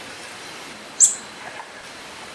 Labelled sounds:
Reddish Hermit (Phaethornis ruber)
- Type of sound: alarm call
- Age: adult
- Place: Taquaral de Goiás, Taquaral de Goiás, Goiás, Brazil
- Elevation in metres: 750
- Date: 2022-05-27 8:04